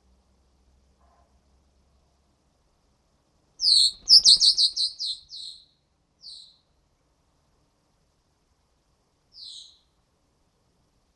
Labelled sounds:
Blue Whistling Thrush (Myophonus caeruleus)
- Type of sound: call